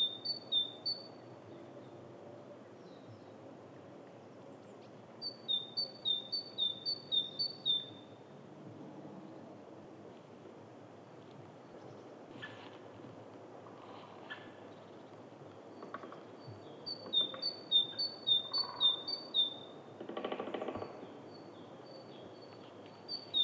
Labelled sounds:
White-backed Woodpecker (Dendrocopos leucotos)